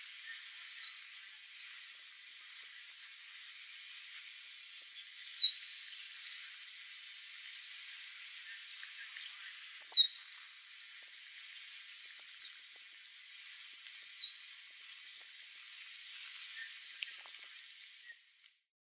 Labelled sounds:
Siberian Rubythroat (Calliope calliope)
- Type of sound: call